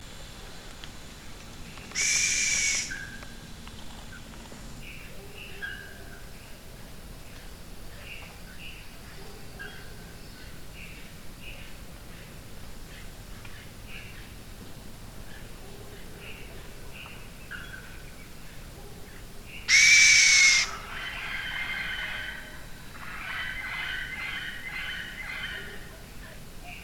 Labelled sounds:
Yellow-throated Woodpecker (Piculus flavigula)
- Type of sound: call
- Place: Itanhaém, Sao Paulo 0 -, Brazil
- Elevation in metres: 100
- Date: 2004-08-12 10:00